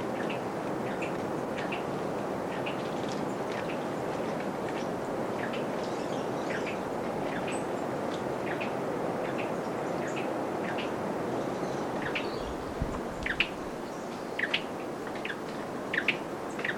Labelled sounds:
Emerald-bellied Puffleg (Eriocnemis aline)
- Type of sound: song